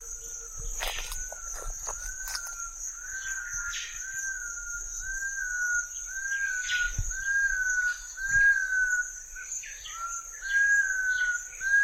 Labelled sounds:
Barred Long-tailed Cuckoo (Cercococcyx montanus)
- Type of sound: call, song
- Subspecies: patulus
- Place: Chinde, Zambezia Province, Mozambique
- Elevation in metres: 0
- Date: 2014-12-14 06:25